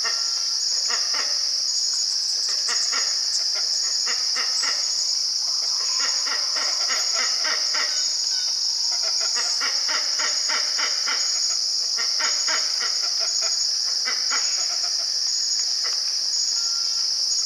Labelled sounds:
Blyth's Hornbill (Rhyticeros plicatus)
- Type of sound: call